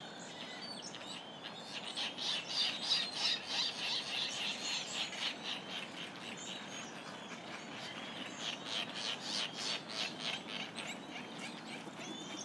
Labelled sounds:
White Tern (Gygis alba)
- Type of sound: call
- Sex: female, male
- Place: Bird Island, Seychelles
- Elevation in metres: 0
- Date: 2018-09-15 07:30
- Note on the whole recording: calls from perched pair